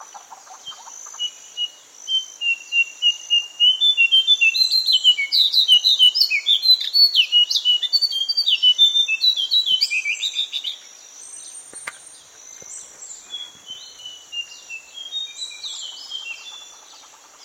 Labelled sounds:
Lesser Shortwing (Brachypteryx leucophris)
- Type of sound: song
- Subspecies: leucophris
- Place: Subo, Apui, Alor, Indonesia
- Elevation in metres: 1000
- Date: 2009-12-04 08:00
- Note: Response to playback of its own song